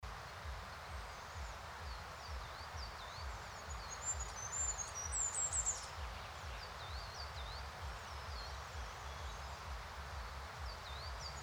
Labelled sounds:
Goldcrest (Regulus regulus)
- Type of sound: song
- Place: El Barco de Ávila - Piedrahíta (Alto Tormes y Valle del Corneja) (near Hoyos del Espino), Ávila, Castilla y León, Spain
- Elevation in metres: 1400
- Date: 2019-05-05